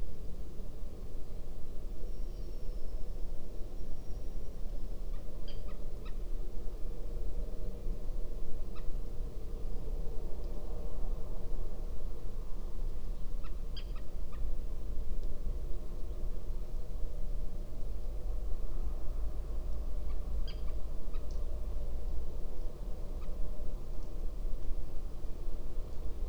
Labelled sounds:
Black-tailed Godwit (Limosa limosa)
- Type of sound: call, flight call
- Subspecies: islandica
- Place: Rosslare Harbour, Wexford, County Wexford, Ireland
- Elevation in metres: 20
- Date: 2023-07-20 02:00